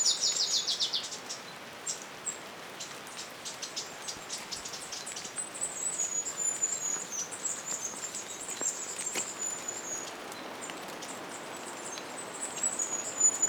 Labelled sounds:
Black-crested Warbler (Myiothlypis nigrocristata)
- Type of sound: song